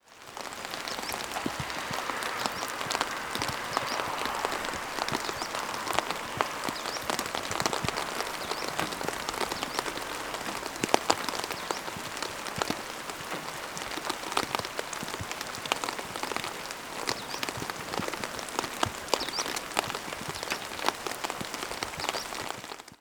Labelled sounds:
Hume's Leaf Warbler (Phylloscopus humei)
- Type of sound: call
- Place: Cordes-sur-Ciel, Tarn, Occitanie, France
- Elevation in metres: 220
- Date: 2017-02-14 08:00